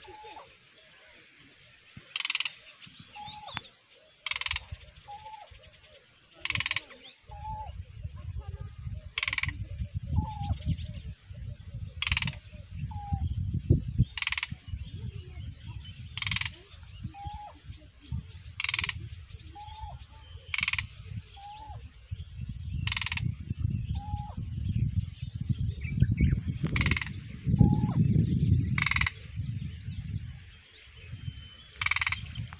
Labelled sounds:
Grey-headed Bushshrike (Malaconotus blanchoti)
- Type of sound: call